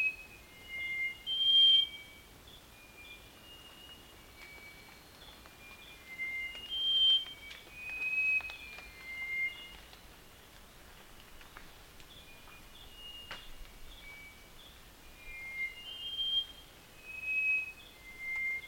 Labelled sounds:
Chestnut-breasted Wren (Cyphorhinus thoracicus)
- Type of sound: song